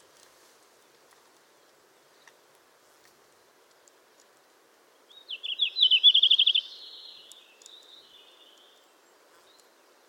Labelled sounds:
Red-flanked Bluetail (Tarsiger cyanurus)
- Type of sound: song